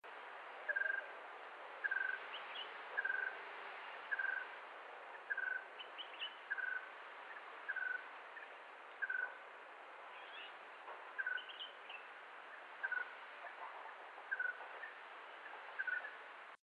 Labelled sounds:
Red-fronted Tinkerbird (Pogoniulus pusillus)
- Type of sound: song
- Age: adult
- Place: Watamu, Turtle Bay, Coastal Bush and gardens, Kenya
- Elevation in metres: 10
- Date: 2020-03-02 09:22
- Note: Bird not seen so identification based on recordings found in XC: see forum concerning XC375768 but also XC33802 and XC436715 from Tansania